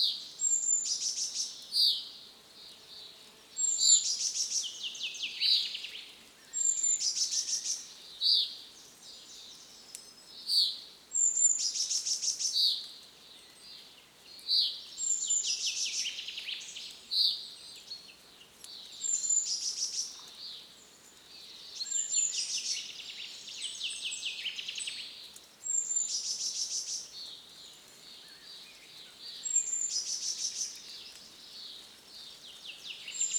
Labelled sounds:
Eurasian Blue Tit (Cyanistes caeruleus)
- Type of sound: call